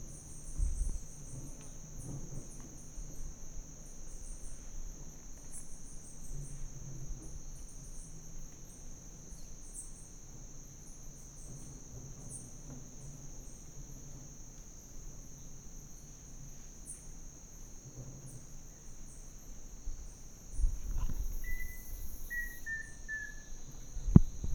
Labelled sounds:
Black-faced Antthrush (Formicarius analis)
- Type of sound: song